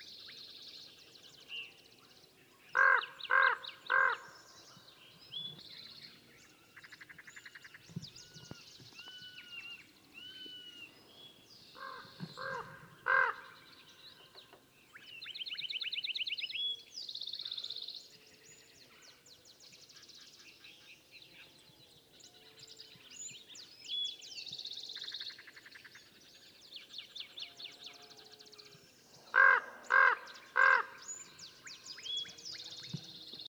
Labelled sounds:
Northern Raven (Corvus corax)
- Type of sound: call